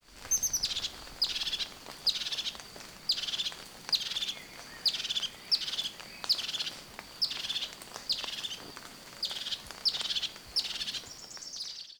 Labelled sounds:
European Crested Tit (Lophophanes cristatus)
- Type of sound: call
- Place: Arzenc-d'Apcher, Lozère, Languedoc-Roussillon Midi-Pyrénées, France
- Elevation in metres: 1100
- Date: 2016-06-04 19:45